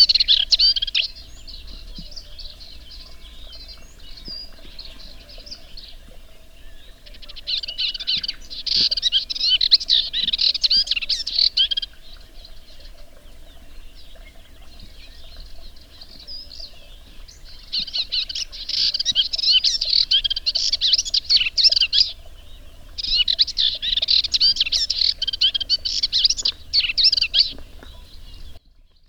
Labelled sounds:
Melodious Warbler (Hippolais polyglotta)
- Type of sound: song